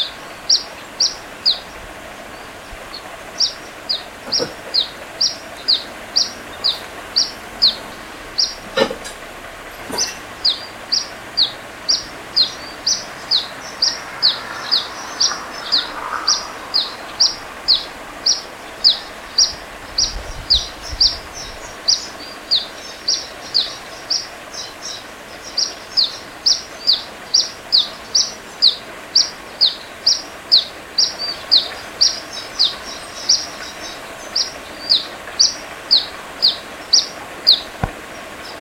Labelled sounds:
Brown-throated Sunbird (Anthreptes malacensis)
- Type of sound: song